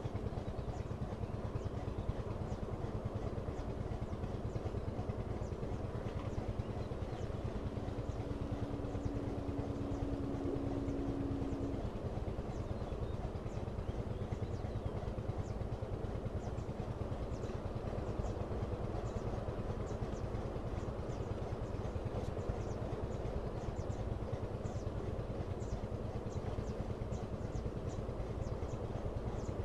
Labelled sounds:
Common Buttonquail (Turnix sylvaticus)
- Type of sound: song